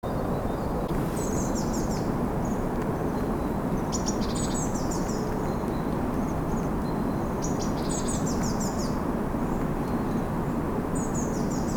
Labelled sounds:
Eurasian Blue Tit (Cyanistes caeruleus)
- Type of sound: song
- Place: Cheboksary, gorod Cheboksary, Республика Чувашская - Чувашия, Russian Federation
- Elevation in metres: 190
- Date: 2014-03-22 12:30